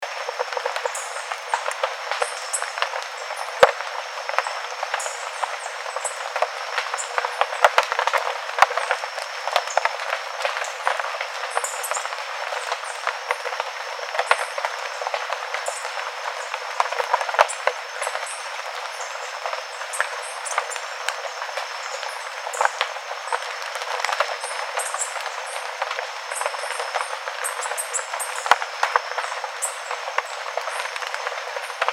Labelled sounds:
Yellow-throated Bush Tanager (Chlorospingus flavigularis)
- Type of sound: call
- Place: Paz de las Aves, Pichincha, Ecuador
- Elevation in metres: 1800
- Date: 2014-07-07 08:30